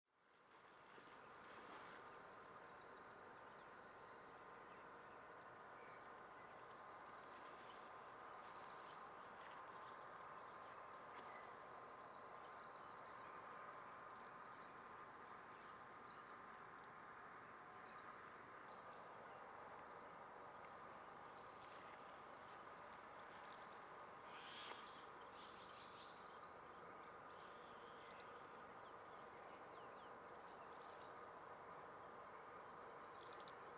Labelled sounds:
Red Fody (Foudia madagascariensis)
- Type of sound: call
- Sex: male
- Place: Anakao Ocean Lodge, Madagascar
- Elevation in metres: 10
- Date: 2015-11-07 05:36